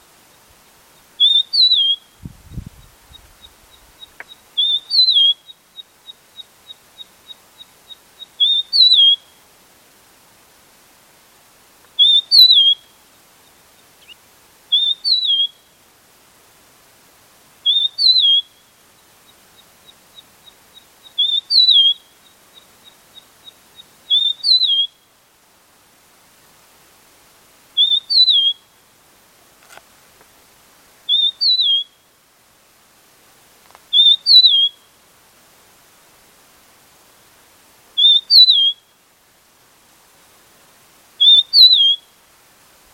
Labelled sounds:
Rufous-naped Lark (Mirafra africana)
- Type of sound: call
- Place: Somerset East, Western District, Eastern Cape, South Africa
- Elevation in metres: 800
- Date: 2018-02-26 09:00